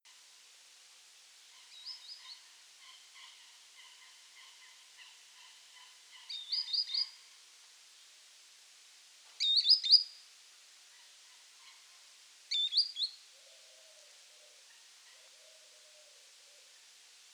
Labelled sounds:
Green Sandpiper (Tringa ochropus)
- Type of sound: flight call
- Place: Arnhem, Arnhem, Gelderland, Netherlands
- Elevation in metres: 10
- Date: 2016-07-24 06:10